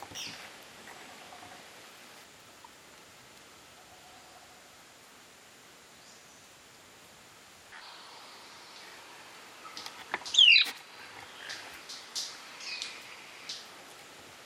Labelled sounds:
White-bearded Manakin (Manacus manacus)
- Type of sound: call, song
- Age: adult
- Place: Porto Franco, Maranhão Ecopousada Brasil, Brazil
- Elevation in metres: 280
- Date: 2022-12-01 10:01
- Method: in the hand